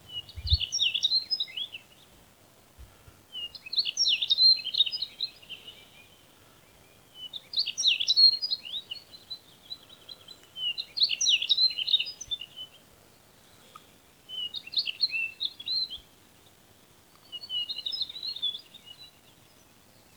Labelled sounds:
Rustic Bunting (Emberiza rustica)
- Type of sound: song
- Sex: male
- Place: Gällivare Municipality, Norrbottens län, Sweden
- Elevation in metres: 380
- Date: 2021-06-10 03:30